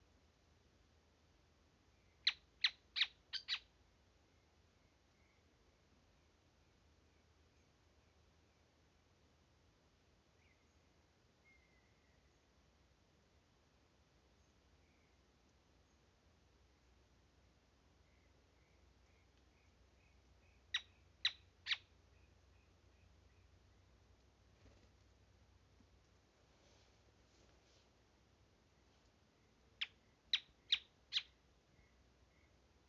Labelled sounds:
Canebrake Groundcreeper (Clibanornis dendrocolaptoides)
- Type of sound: song
- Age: adult
- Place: Parque Nacional de São Joaquim, Urubici, Santa Catarina, Brazil
- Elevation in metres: 1200
- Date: 2021-10-17 06:25
- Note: Parabolic System GM01 - Mic Boya BY-M1